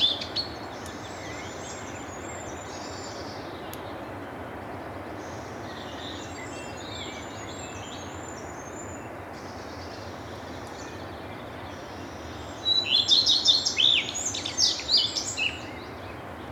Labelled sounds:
Common Redstart (Phoenicurus phoenicurus)
- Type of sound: song